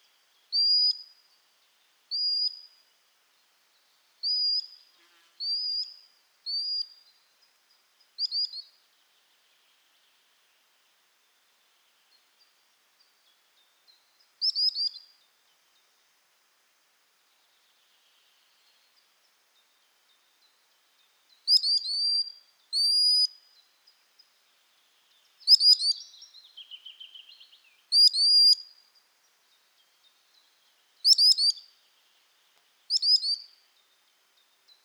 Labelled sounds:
Common Sandpiper (Actitis hypoleucos)